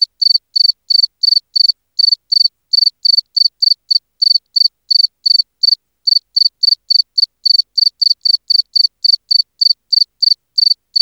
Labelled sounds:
Two-spotted Cricket (Gryllus bimaculatus)
- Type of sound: calling song